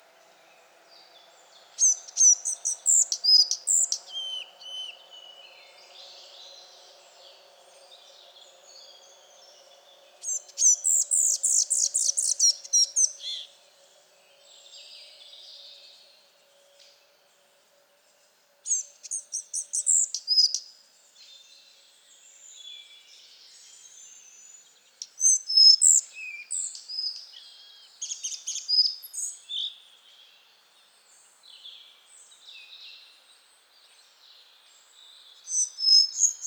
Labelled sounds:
Collared Flycatcher (Ficedula albicollis)
- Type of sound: song
- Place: Offenbach (near Frankfurt am Main), Darmstadt, Hessen, Germany
- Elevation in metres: 160
- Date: 2021-05-30 07:15